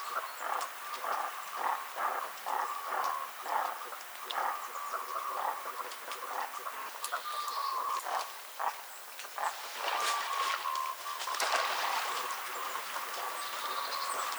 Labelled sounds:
Common Merganser (Mergus merganser)